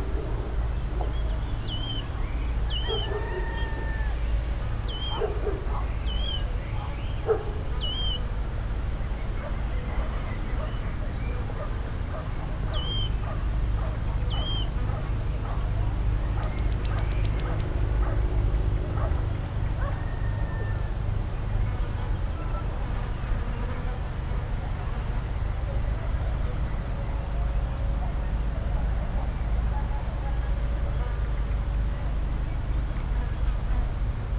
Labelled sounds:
Wood Warbler (Phylloscopus sibilatrix)
- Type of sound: call